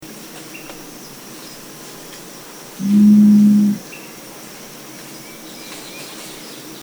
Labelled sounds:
Amazonian Umbrellabird (Cephalopterus ornatus)
- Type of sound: canto
- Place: Campinaranas de Abunã, Brazil
- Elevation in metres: 100
- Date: 2018-07-15 08:55